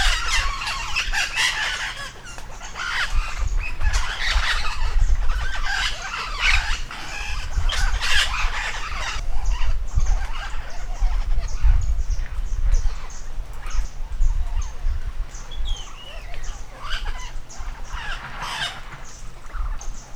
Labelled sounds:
Cuban Amazon (Amazona leucocephala)